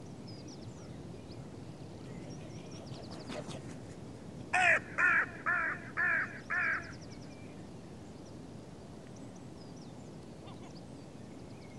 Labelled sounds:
Hooded Crow (Corvus cornix)
- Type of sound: flight call
- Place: Ballyvoge, Cork, County Cork, Ireland
- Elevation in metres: 50
- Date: 2022-03-25 07:00